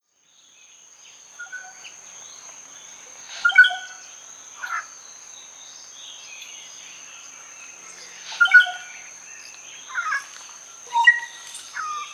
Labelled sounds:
Malayan Black Magpie (Platysmurus leucopterus)
- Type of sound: call, song
- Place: Taman Negara National Park, Malaysia
- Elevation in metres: 110
- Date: 1988-02-22 08:00